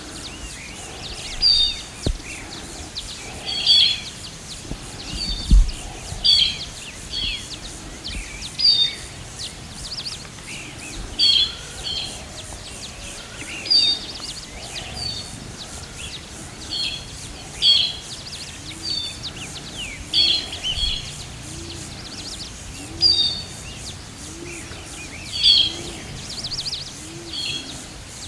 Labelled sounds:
Andean Slaty Thrush (Turdus nigriceps)
- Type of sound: call